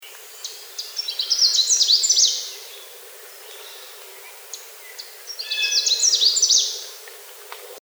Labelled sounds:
Canada Warbler (Cardellina canadensis)
- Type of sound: song
- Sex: male
- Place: Lancy Brook Wetlands Brookline / Mason, Hillsborough County, New Hampshire, United States
- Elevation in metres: 120
- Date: 2018-07-15 09:30
- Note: Recording shortened from original version